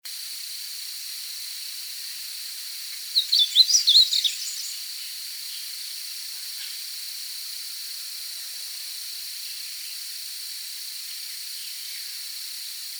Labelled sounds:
Painted Bunting (Passerina ciris)
- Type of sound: song
- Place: Sherbourne NWR, Whiskey Bay Rd, Iberville Par., LA, United States
- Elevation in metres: 10
- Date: 1996-05-01